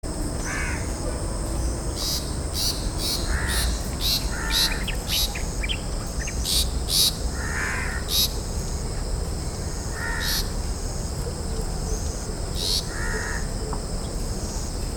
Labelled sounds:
Bay-backed Shrike (Lanius vittatus)
- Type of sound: call
- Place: Bardez (near Calangute), North Goa, Goa, India
- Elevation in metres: 10
- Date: 2014-11-19 08:30